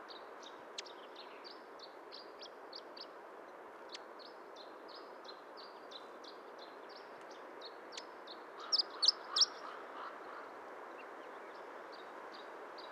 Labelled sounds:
Canary Islands Chiffchaff (Phylloscopus canariensis)